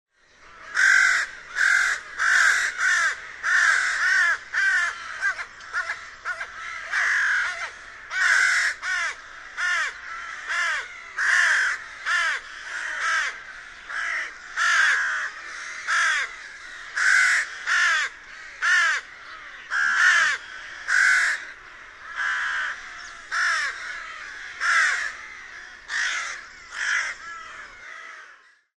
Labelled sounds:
Rook (Corvus frugilegus)
- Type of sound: call
- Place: Issyk Kul, Kyrgyzstan
- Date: 2023-05-23 07:15